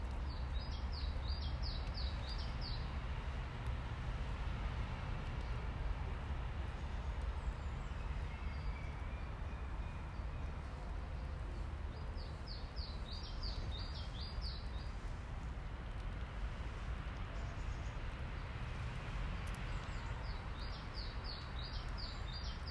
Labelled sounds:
Common Chiffchaff (Phylloscopus collybita)
- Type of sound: song
- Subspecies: tristis
- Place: Gamla begravningsplatsen, Malmö, Malmö Municipality, Skåne län, Sweden
- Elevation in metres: 0
- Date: 2020-06-10 14:30